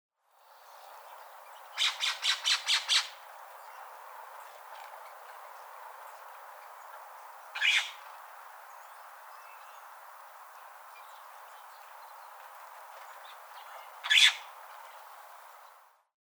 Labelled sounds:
Woodhouse's Scrub Jay (Aphelocoma woodhouseii)
- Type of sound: call
- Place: Davis Mountains State Park, Jeff Davis Co, Texas, United States
- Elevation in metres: 1500
- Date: 2012-04-04 14:28